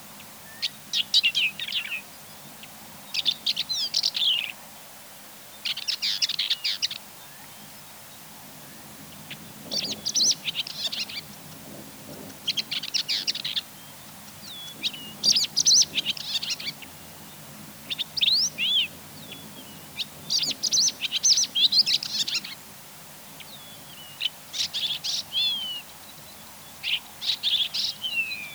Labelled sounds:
Melodious Lark (Mirafra cheniana)
- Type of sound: song
- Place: Vlaklaagte Grasslands, Bronkhorstspruit, Gauteng, South Africa
- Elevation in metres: 1400
- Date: 2016-12-31 06:00
- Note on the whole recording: This is just a short sequence of an approximately 40 min song delivered while hovering 20-30 m above the grassland. The song is composed exclusively of mimicry. What's especially fascinating is how the lark imitates other species in "taxonomic" order, for example a whole bunch of different swallow species one after the other. In this clip, the imitations I could pick up (in order) are: Banded Martin, South African Cliff Swallow, Barn Swallow, White-throated Swallow, Greater Striped Swallow, Red-breasted Swallow, Common Fiscal, Ant-eating Chat, African Pipit, Dark-capped Bulbul, White-bellied Sunbird, Rufous-naped Lark, Black-throated Canary, Cape Sparrow, African Pipit (again)